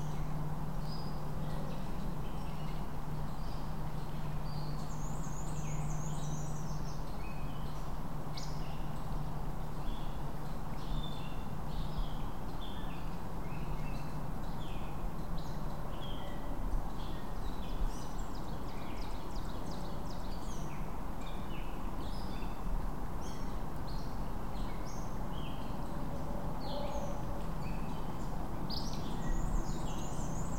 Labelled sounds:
Acadian Flycatcher (Empidonax virescens)